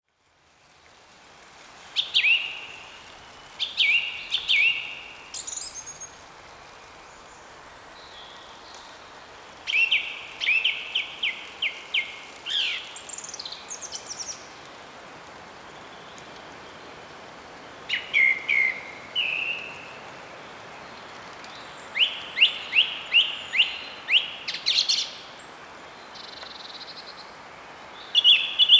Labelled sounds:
Song Thrush (Turdus philomelos)
- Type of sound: song
- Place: Naturpark Stromberg-Heuchelberg, Baden-Württemberg, Germany
- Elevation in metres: 400
- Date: 2015-03-28